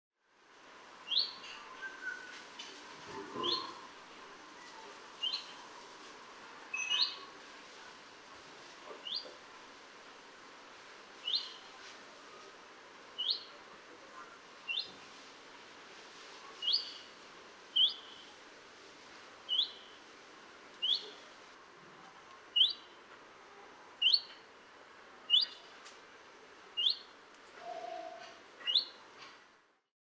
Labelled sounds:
Common Chiffchaff (Phylloscopus collybita)